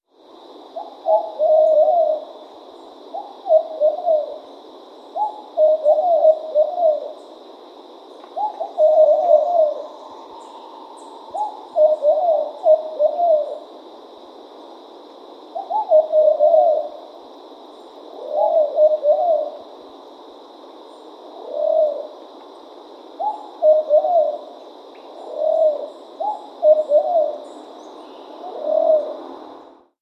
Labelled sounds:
Plumbeous Pigeon (Patagioenas plumbea)
- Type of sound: song
- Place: Abra Patricia road, San Martín, Peru
- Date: 2007-12-29 16:45
- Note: ID certainty 100%. (Archiv. tape 523 side A track 159 seq. A)